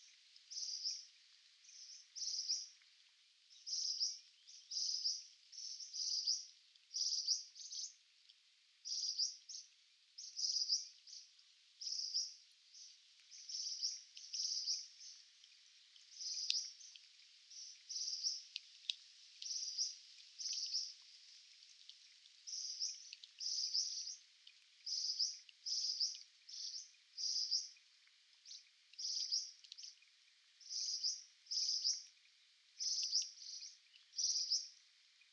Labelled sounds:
Swinhoe's Minivet (Pericrocotus cantonensis)
- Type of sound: call